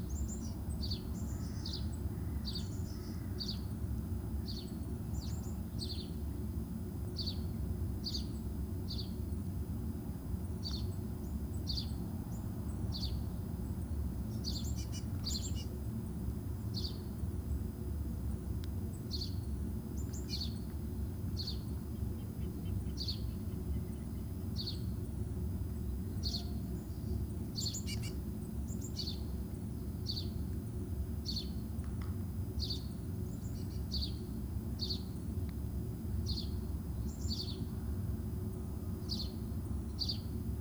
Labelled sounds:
House Sparrow (Passer domesticus)
- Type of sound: call